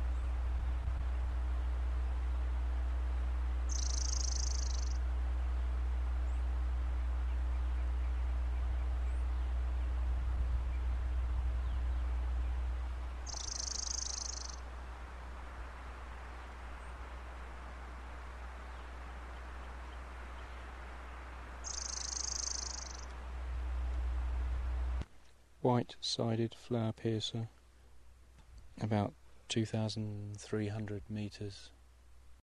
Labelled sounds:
White-browed Hemispingus (Kleinothraupis auricularis)